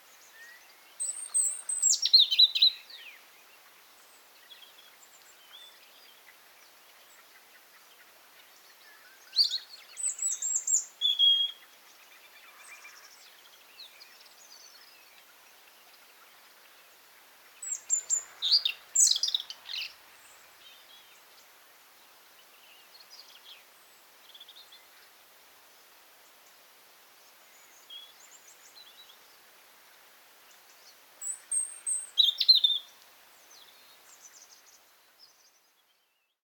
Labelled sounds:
European Robin (Erithacus rubecula)